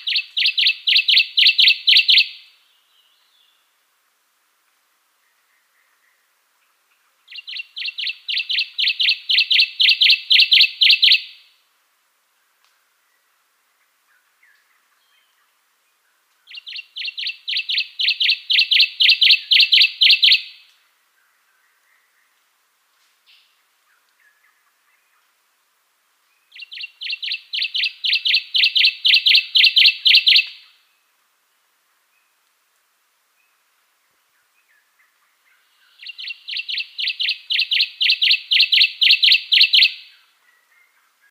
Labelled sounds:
Evergreen Forest Warbler (Bradypterus lopezi)
- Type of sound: song